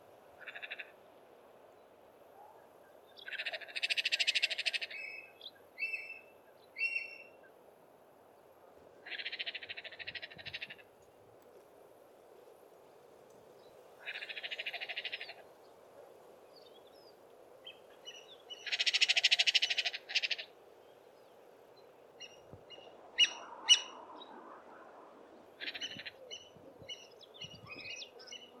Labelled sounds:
Crowned Hornbill (Lophoceros alboterminatus)
- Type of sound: alarm call
- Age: adult
- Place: Makana Local Municipality (near Makhanda), Western District, Eastern Cape, South Africa
- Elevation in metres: 420
- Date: 2022-05-28 09:30
- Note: Hornbill making a strange sounding alarm call which sounds much like a goat. I have amplified the call as it was very soft. Recorded the bird while it was sitting in a tree with two other hornbills. Other hornbills can be heard calling normally in the distance